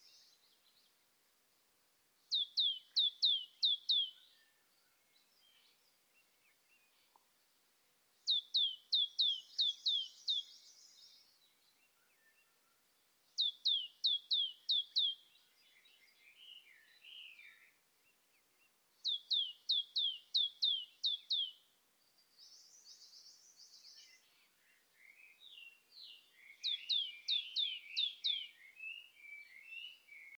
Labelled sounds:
Green-backed Tit (Parus monticolus)
- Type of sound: song